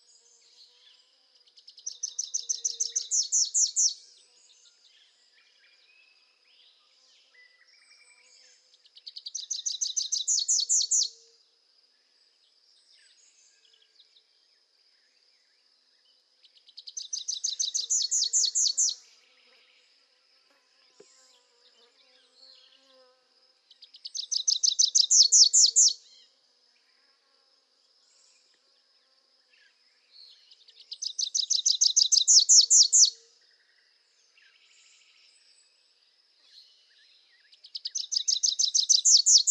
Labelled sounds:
Rufous-capped Warbler (Basileuterus rufifrons)
- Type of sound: song